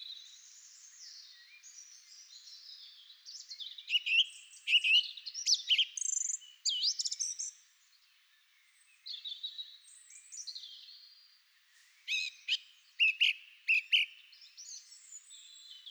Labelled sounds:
Song Thrush (Turdus philomelos)
- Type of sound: dawn song